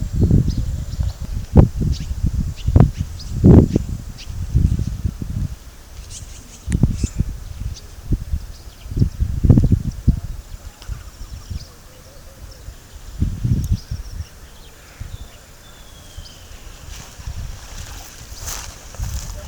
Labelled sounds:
Ethiopian Swallow (Hirundo aethiopica)